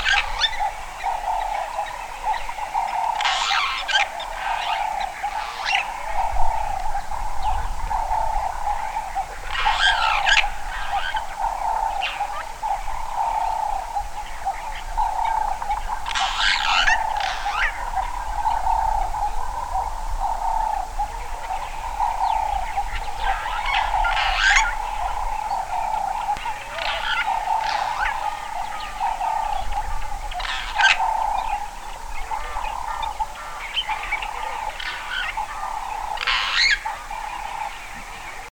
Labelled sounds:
Burchell's Starling (Lamprotornis australis)
- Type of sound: song